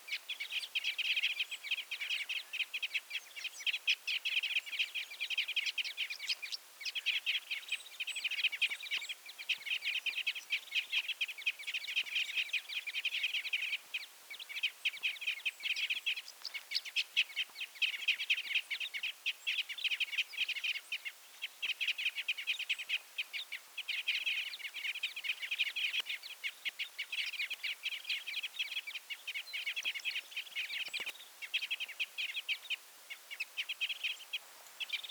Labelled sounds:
Red Crossbill (Loxia curvirostra)